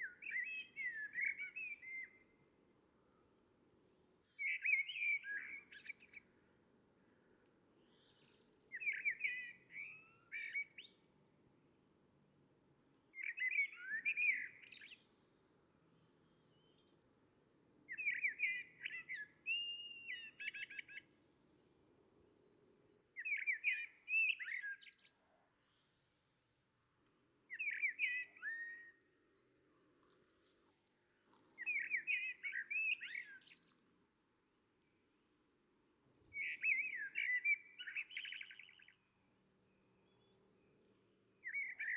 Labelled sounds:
Common Blackbird (Turdus merula)
- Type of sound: song